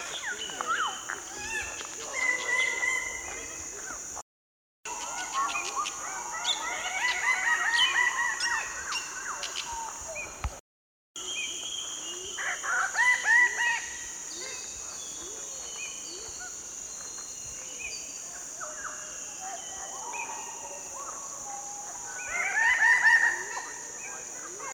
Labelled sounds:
Greater Bird-of-paradise (Paradisaea apoda)
- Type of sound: song